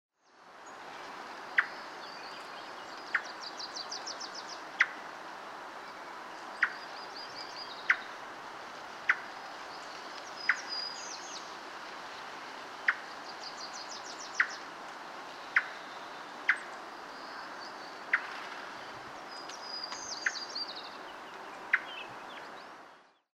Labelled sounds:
Varied Thrush (Ixoreus naevius)
- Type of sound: call
- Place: Crow Creek road, Anchorage, Alaska, United States
- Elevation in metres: 90
- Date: 2016-06-03 10:30